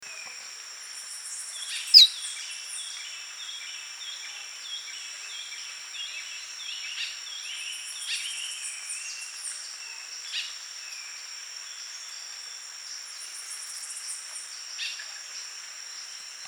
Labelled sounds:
Variable Seedeater (Sporophila corvina)
- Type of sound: call
- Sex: male
- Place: Esquinas lodge, Piedras Blancas NP, Puntarenas, Costa Rica
- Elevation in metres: 260
- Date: 2016-12-13 06:25